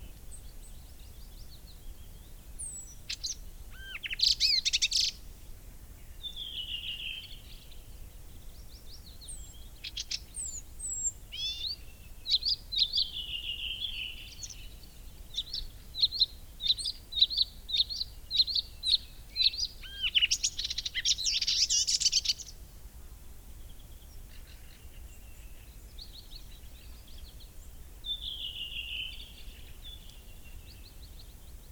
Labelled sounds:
Icterine Warbler (Hippolais icterina)
- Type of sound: song